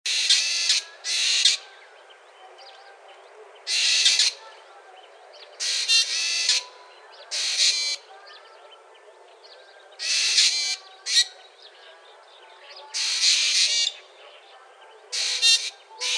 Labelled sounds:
Black Drongo (Dicrurus macrocercus)
- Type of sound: call
- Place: Nyaung-U, Nyaung-U, Mandalay Region, Myanmar
- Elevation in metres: 80
- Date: 2018-03-31 08:00